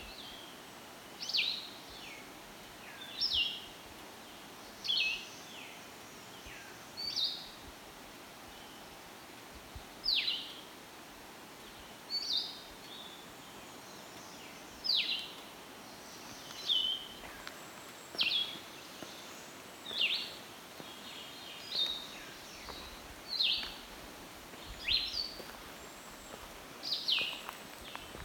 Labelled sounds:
Blue-headed Vireo (Vireo solitarius)
- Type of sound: song